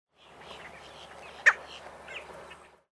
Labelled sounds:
Boat-tailed Grackle (Quiscalus major)
- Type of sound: call
- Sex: female
- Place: Viera Wetlands, Florida, United States
- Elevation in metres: 10
- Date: 2014-03-20 12:09
- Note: female called from marsh